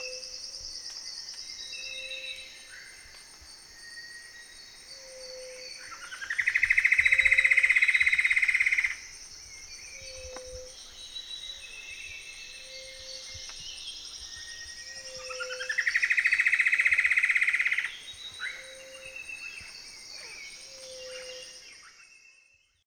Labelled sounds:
Plumbeous Antbird (Myrmelastes hyperythrus)
- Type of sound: song